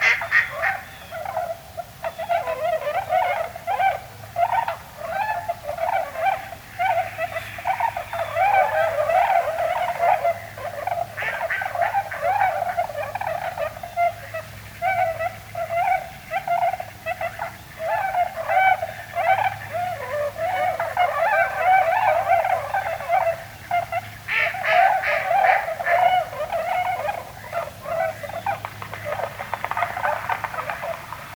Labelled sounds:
Tundra Swan (Cygnus columbianus)
- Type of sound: call